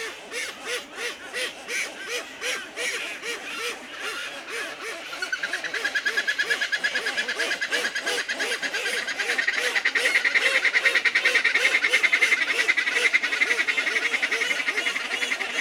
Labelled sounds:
Westland Petrel (Procellaria westlandica)